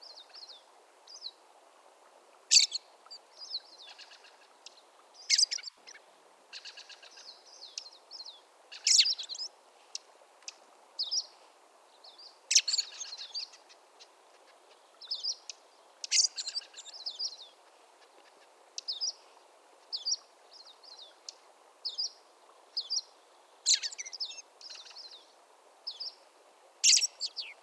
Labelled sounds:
Red-throated Thrush (Turdus ruficollis)